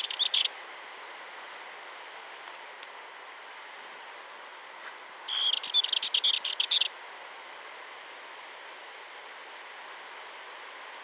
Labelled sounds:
Dartford Warbler (Curruca undata)
- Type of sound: song